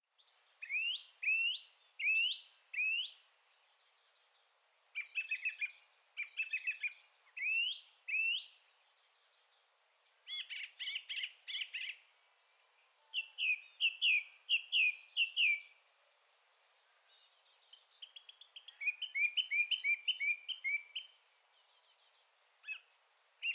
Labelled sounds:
Song Thrush (Turdus philomelos)
- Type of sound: song
- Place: Underhill Farm, Peak National Park, Staffordshire, England, United Kingdom
- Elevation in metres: 340
- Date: 2018-06-24 15:00